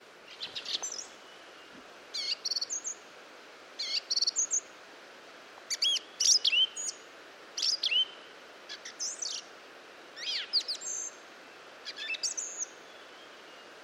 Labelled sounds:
Song Thrush (Turdus philomelos)
- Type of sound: song
- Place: Dividal, Målselv, Troms, Norway
- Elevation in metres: 420
- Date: 2014-06-19 06:00
- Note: Devdisfjellet